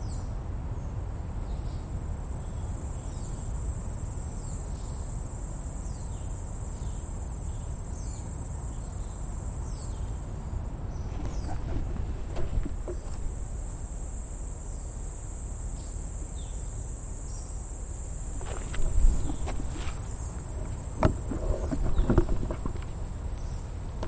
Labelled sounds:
Orange-crowned Oriole (Icterus auricapillus)
- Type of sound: song